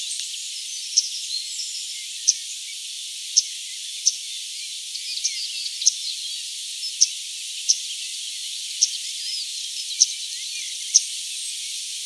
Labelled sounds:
Cetti's Warbler (Cettia cetti)
- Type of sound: call
- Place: Middleton Lakes RSPB, Staffordshire, England, United Kingdom
- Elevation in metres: 60
- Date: 2021-07-13 10:00